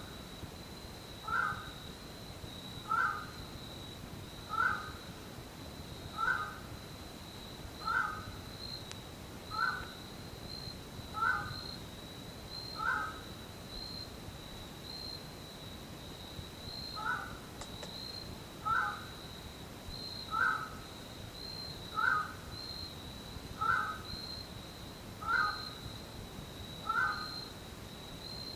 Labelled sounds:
Highland Tinamou (Nothocercus bonapartei)
- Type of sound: song